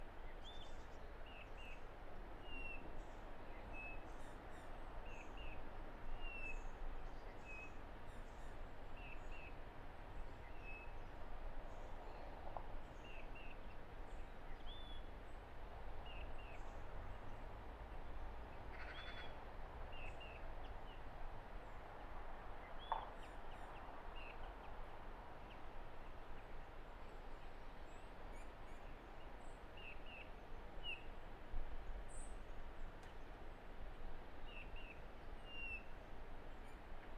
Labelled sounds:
Eurasian Bullfinch (Pyrrhula pyrrhula)
- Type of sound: song
- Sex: male
- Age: adult
- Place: Arudy, Pyrénées-Atlantiques, Nouvelle-Aquitaine, France
- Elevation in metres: 410
- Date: 2022-02-02 12:00
- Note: Male singing on a Quercus borealis. On hand, the singing subspecies has not yet been identified in Arudy (P. p. iberiae Voous, 1952<>P.p.europaea Viellot, 1816)